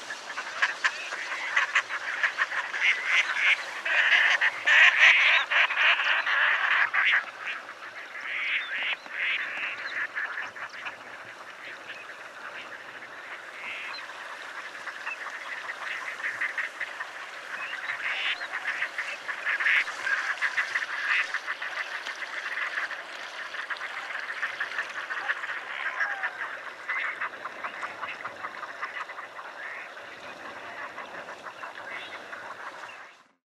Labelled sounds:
Crested Duck (Lophonetta specularioides)
- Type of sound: call